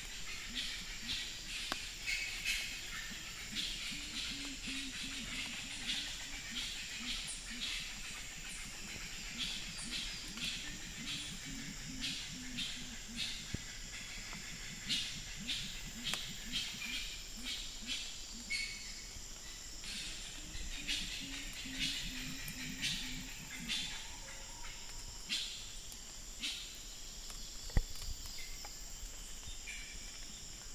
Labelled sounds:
Grey-winged Trumpeter (Psophia crepitans)